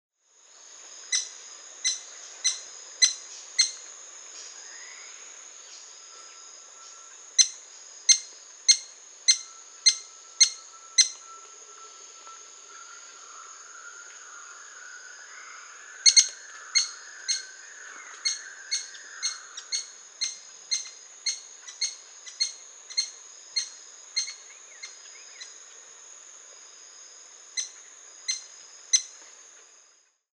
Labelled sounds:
Maroon Woodpecker (Blythipicus rubiginosus)
- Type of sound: call
- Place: Kawag Danum, Sabah, Borneo, Malaysia
- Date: 2017-02-15 08:30